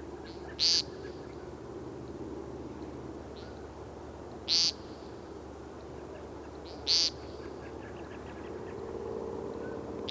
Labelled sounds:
American Woodcock (Scolopax minor)
- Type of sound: song